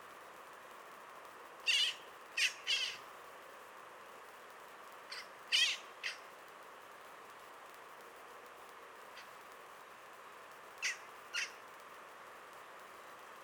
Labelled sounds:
Western Jackdaw (Coloeus monedula)
- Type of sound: call